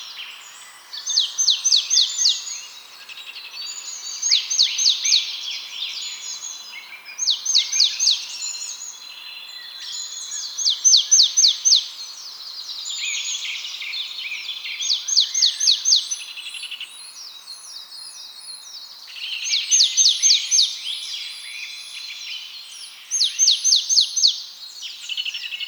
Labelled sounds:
Marsh Tit (Poecile palustris)
- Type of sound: song
- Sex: male
- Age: adult
- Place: Hagenheim Wald N, Bavaria (near Hofstetten), Landsberg/L. Oberbayern, Bayern, Germany
- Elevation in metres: 700
- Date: 2021-04-18 06:09
- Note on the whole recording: strophetype 1, last both strophes type 2 (faster)